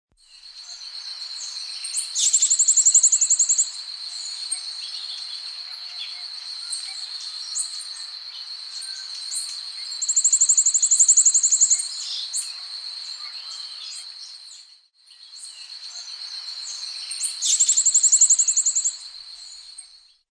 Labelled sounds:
Fawn-breasted Tanager (Pipraeidea melanonota)
- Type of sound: song
- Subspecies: venezuelensis
- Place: Pichincha: Mindo area, Ecuador
- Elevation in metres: 1400
- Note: Moore et al. 2013: Bird Sounds of Ecuador DVD One song phrase looped